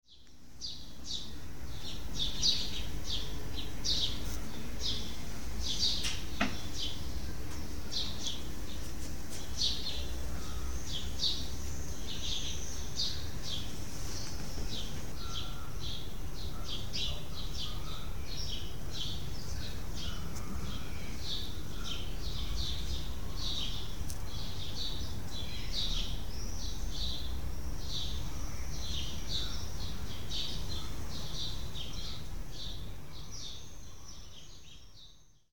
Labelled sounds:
House Sparrow (Passer domesticus)
- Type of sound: song
- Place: Paris, Paris, Île-de-France, France
- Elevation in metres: 30
- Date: 2013-07-16 08:19